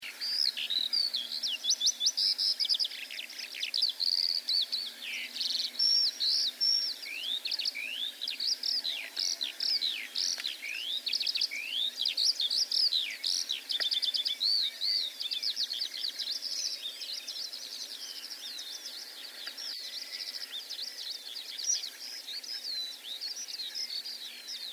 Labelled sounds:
Eurasian Skylark (Alauda arvensis)
- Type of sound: song
- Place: Ligugé, Vienne, Poitou-Charentes, France
- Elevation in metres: 140
- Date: 2015-04-20 07:30